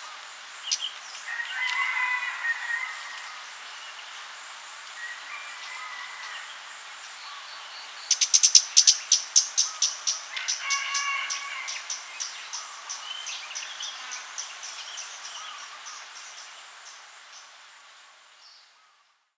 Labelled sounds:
Scarlet-backed Flowerpecker (Dicaeum cruentatum)
- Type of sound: call